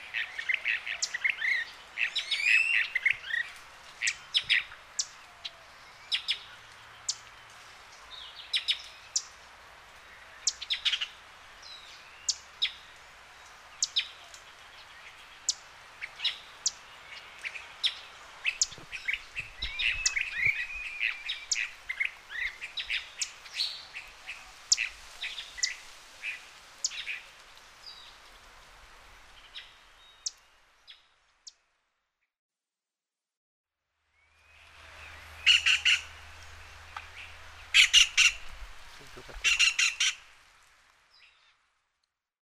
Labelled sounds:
Yucatan Jay (Cyanocorax yucatanicus)
- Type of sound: alarm call
- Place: Mérida, Merida, Yucatán, Mexico
- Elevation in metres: 10
- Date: 2017-02-16 10:30
- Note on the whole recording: fade in/out, final cut with calls, FFT filter high pass 1000Hz